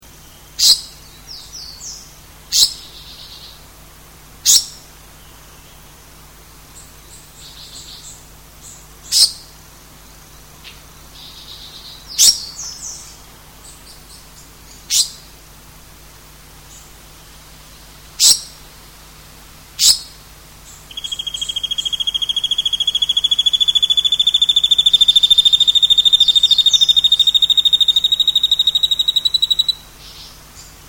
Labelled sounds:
Black-cheeked Gnateater (Conopophaga melanops)
- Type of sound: call
- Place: Parque do Zizo, Sao Paulo State, Brazil
- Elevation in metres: 630
- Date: 2005-11-27 8:10
- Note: a very active male, calling and singing, flicking its wings, raising crest. one song at end